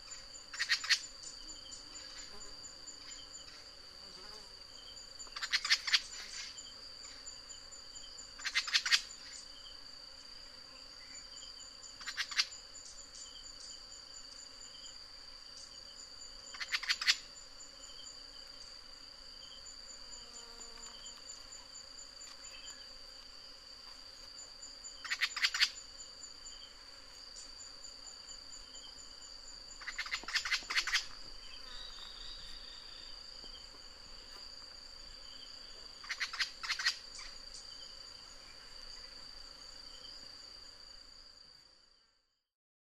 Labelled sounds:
Brown Babbler (Turdoides plebejus)
- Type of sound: call
- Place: Murchison falls National Park, Uganda
- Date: 2022-06-17 07:00